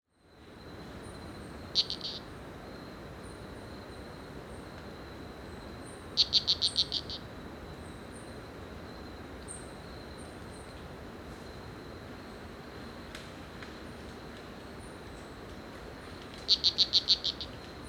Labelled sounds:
Pouched Frog (Assa darlingtoni)
- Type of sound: advertisement call
- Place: Whian Whian, Byron Shire, New South Wales, Australia
- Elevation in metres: 650
- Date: 2015-10-16 19:30